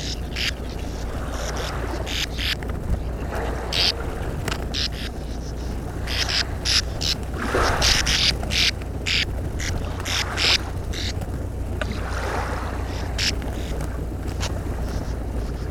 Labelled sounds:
Sand Martin (Riparia riparia)